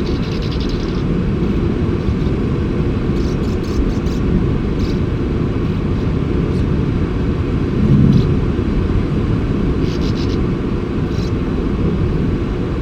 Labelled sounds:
Sand Martin (Riparia riparia)